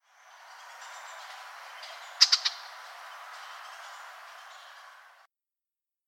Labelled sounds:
Icterine Warbler (Hippolais icterina)
- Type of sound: call
- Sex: male
- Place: Stockholm, Stockholm Municipality, Stockholms län, Sweden
- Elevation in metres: 40
- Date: 2019-06-13 18:00
- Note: Call simular to House Sparrow